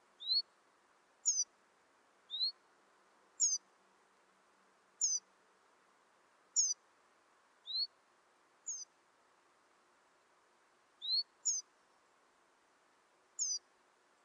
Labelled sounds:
Coal Tit (Periparus ater)
- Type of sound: call
- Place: Promontogno, Graubünden, Switzerland
- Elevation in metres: 1000
- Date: 2015-07-14 10:30